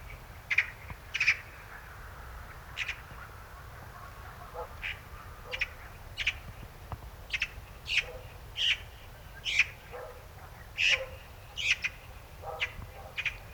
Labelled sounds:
Eurasian Magpie (Pica pica)
- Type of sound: call